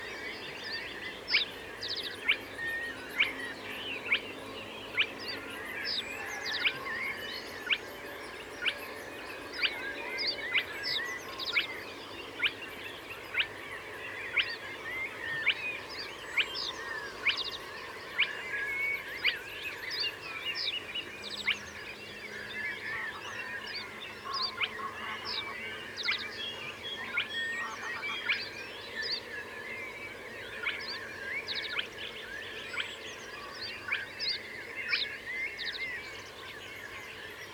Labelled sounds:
Spotted Crake (Porzana porzana)
- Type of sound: call, song
- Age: adult
- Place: Silkeå enge Hågerupvej, Faaborg-Midtfyn Municipality, Region of Southern Denmark, Denmark
- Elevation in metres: 30
- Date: 2022-04-26 06:00